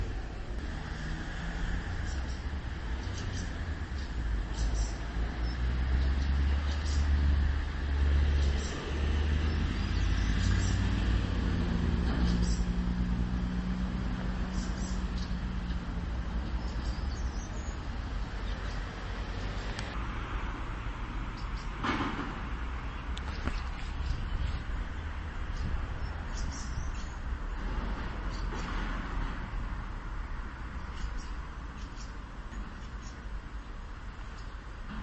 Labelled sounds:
Fieldfare (Turdus pilaris)
- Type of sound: begging call, call
- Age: nestling
- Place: Gmina Kęty (near Kęty), Powiat oświęcimski, Małopolskie, Poland
- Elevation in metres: 280
- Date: 2021-05-19 13:10
- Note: at least 3 fledglings. Habitat: city park by the road